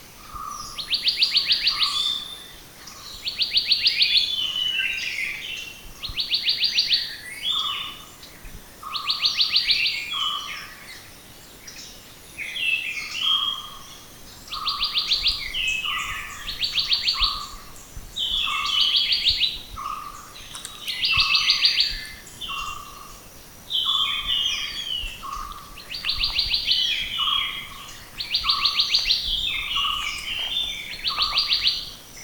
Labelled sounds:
Black-naped Monarch (Hypothymis azurea)
- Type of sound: call
- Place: Pullengode, Malappuram, Kerala, India
- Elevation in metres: 70
- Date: 2019-03-17 08:27